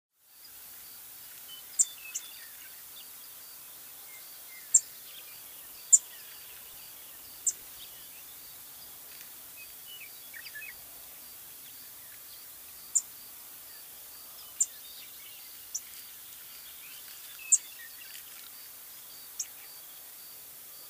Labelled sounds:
Wilson's Warbler (Cardellina pusilla)
- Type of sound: call
- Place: Proctor Valley Rd, San Diego County, California, United States
- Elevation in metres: 170
- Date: 2020-04-27 07:11
- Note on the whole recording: two call types, pair foraging